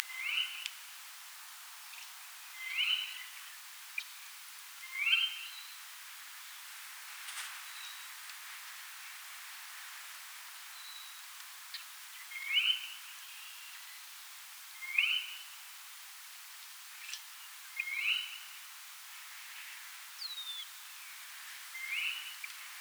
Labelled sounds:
Sora (Porzana carolina)
- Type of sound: call
- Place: Yakima Canyon at Lmuma Creek, Kittitas County, Washington, United States
- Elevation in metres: 400
- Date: 2022-05-12 12:48